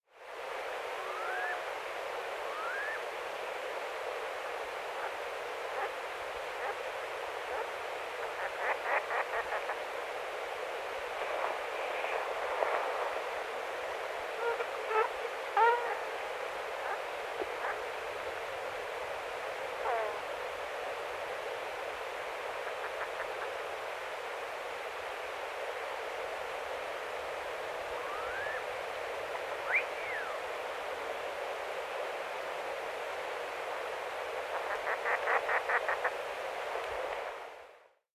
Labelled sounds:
Crested Duck (Lophonetta specularioides)
- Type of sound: call
- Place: Chivay area, Peru
- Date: 2009-08-04 12:00
- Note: ID certainty 100%. (Archiv. tape 548 side A track 61 seq. A)